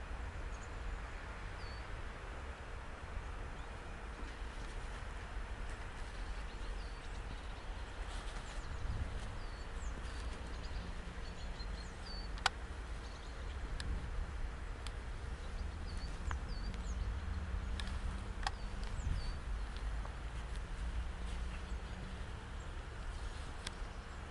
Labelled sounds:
Coal Tit (Periparus ater)
- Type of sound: call
- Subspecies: ater
- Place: Gmina Kęty (near Kęty), Powiat oświęcimski, Małopolskie, Poland
- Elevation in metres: 280
- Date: 2022-02-02 13:20
- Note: big group of tits, mostly Parus major